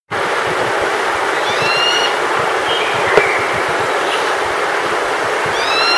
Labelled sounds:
Orange-billed Nightingale-Thrush (Catharus aurantiirostris)
- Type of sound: alarm call, call, song
- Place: Arroyo Hondo, Km 260 on Carretera 16 west of Yécora, Sonora, Mexico
- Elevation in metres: 1700
- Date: 2015-08-15 08:00